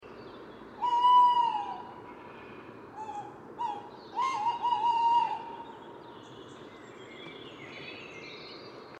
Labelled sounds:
Tawny Owl (Strix aluco)
- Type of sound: song
- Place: Queen's Wood, United Kingdom
- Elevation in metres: 80
- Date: 2016-04-03 05:30